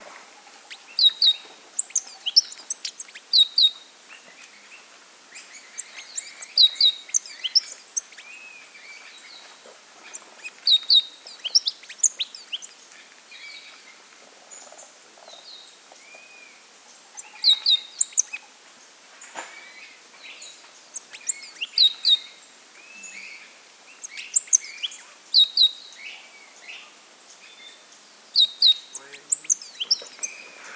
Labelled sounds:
Scrub Euphonia (Euphonia affinis)
- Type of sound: call, song
- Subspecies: godmani
- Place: Cañón Cieneguilla, Alamos, Sonora, Mexico
- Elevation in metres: 550
- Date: 2015-12-20 08:10
- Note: Same flock (~20 individuals in area) but different individuals as XC302615, XC302613, and XC302619 Nice area of Tropical deciduous forest. High pass filter ran and amplified